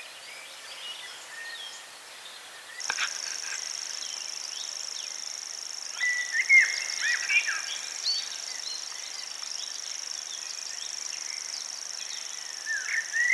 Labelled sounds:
Common Blackbird (Turdus merula)
- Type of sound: song